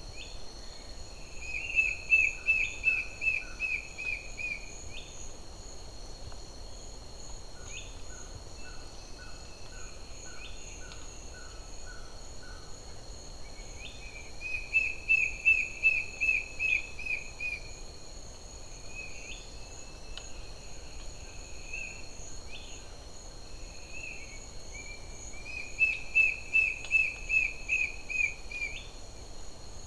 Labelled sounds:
Black-headed Antbird (Percnostola rufifrons)
- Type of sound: song